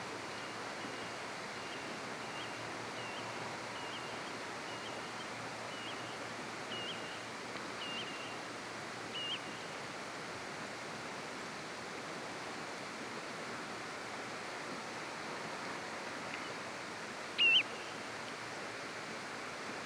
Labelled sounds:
Common Ringed Plover (Charadrius hiaticula)
- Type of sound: nocturnal flight call
- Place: Lège-Cap-Ferret, Gironde, Nouvelle-Aquitaine, France
- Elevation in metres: 10
- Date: 2019-10-22 05:00